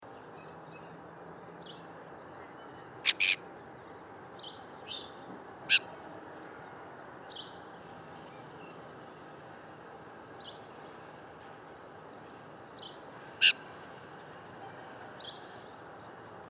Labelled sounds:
Common Starling (Sturnus vulgaris)
- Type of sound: call
- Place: Highfield Road (near Ambleside), Devonport City Council, Tasmania, Australia
- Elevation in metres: 40
- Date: 2020-07-01 09:00